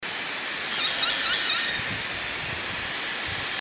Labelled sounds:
Boat-billed Flycatcher (Megarynchus pitangua)
- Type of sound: song
- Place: Araponga, Minas Gerais, Brazil
- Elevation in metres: 950
- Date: 2012-03-02 11:00